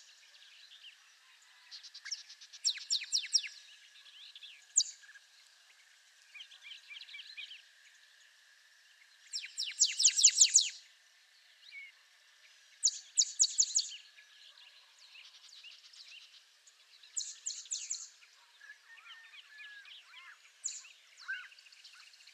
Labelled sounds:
Canyon Towhee (Melozone fusca)
- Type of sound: song